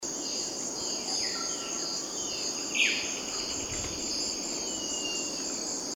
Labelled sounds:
Tschudi's Woodcreeper (Xiphorhynchus chunchotambo)
- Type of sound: call
- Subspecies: brevirostris
- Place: Amazonia Lodge, Madre de Dios, Peru
- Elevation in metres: 480
- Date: 2011-08-01 08:00
- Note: Natural call from a bird in mixed-species understory flock in hill forest terra firme